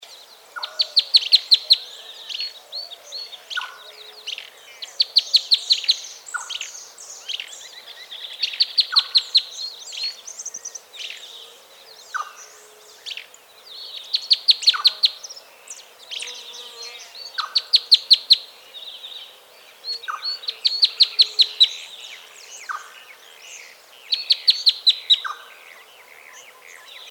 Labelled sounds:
Chaco Earthcreeper (Tarphonomus certhioides)
- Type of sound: song
- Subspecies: certhioides
- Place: San Jose de las Salinas, Cordoba, Argentina
- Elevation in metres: 190
- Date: 2006-12-18 10:54